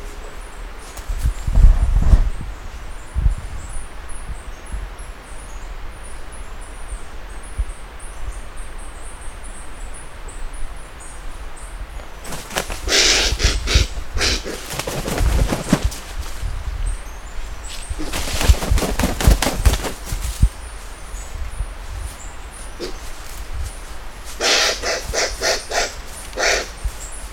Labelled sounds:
Black Vulture (Coragyps atratus)
- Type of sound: call